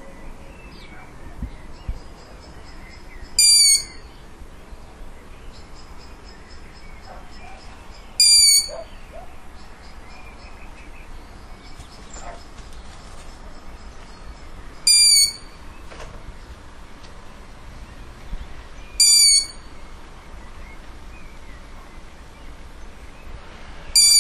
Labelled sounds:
Long-eared Owl (Asio otus)
- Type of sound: begging call